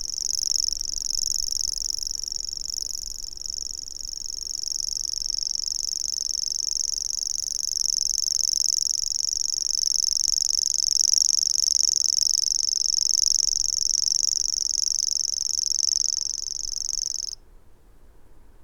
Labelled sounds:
Common Grasshopper Warbler (Locustella naevia)
- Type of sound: song